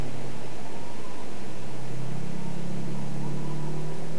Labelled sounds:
Tawny Owl (Strix aluco)
- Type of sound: song
- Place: Beaumont-lès-Valence, Drôme, Auvergne-Rhône-Alpes, France
- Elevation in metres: 150
- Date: 2020-04-17 00:13